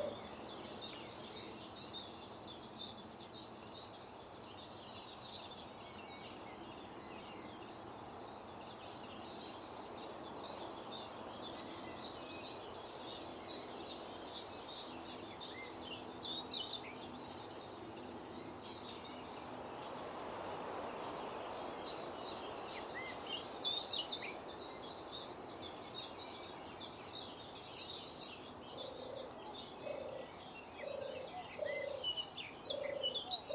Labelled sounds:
European Turtle Dove (Streptopelia turtur)
- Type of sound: song